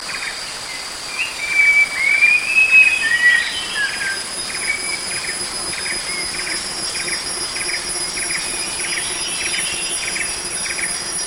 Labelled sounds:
Sooty-capped Babbler (Malacopteron affine)
- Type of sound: song
- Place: Sabah; Gunung Danum, near the Bole cabin, Malaysia
- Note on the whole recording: Previously published on AVoCet as AV5259. Certainty: 100%. ID determined by: not specifically indicated; recordist normally sees birds recorded and indicates if any question; matches XC cuts. GPS: rough estimate from Google Earth. Recorded June 1989 narration sounds fast